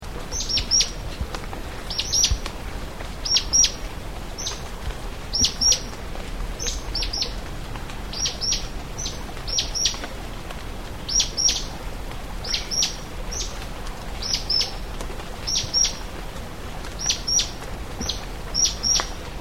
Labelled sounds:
Ochre-cheeked Spinetail (Synallaxis scutata)
- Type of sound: alarm call
- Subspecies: whitii
- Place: La Yunga; on road Vallegrande - Masicurí, Santa Cruz, Bolivia
- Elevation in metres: 1450
- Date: 1993-02-08 18:40